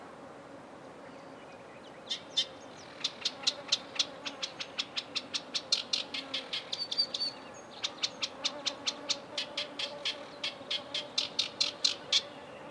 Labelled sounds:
African Reed Warbler (Acrocephalus baeticatus)
- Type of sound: song
- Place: Central Karoo DC, Central Karoo DC, Western Cape, South Africa
- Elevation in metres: 1000
- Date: 2017-12-01 06:30
- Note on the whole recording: Bird seen and heard singing while foraging in Acacia Karoo trees beside a dry stream and very high cliff face in the early morning